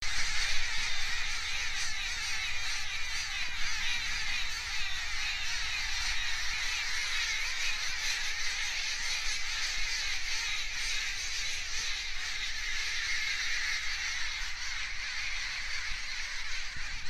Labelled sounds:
Large Grey Babbler (Argya malcolmi)
- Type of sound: call
- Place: Siyana, Jalore, Rajasthan, India
- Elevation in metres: 180
- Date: 2019-01-03 08:30